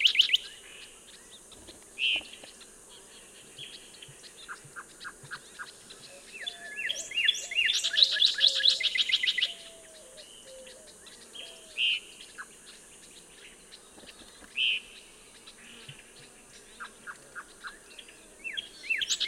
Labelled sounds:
Northern Cardinal (Cardinalis cardinalis)
- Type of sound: song